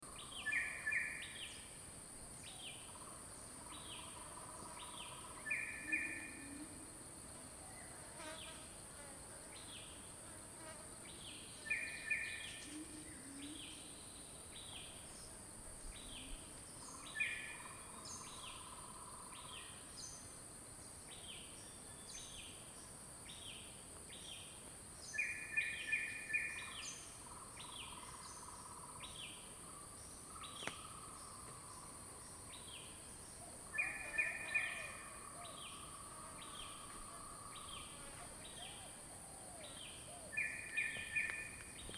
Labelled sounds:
Asian Koel (Eudynamys scolopaceus)
- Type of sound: song
- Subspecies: malayanus
- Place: Bedugul, Tabanan, Bali, Indonesia
- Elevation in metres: 1400
- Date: 2015-09-26 11:00
- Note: in dense secondary forest